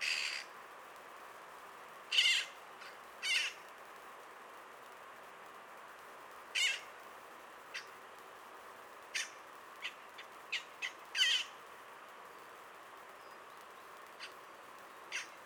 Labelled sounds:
Western Jackdaw (Coloeus monedula)
- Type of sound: call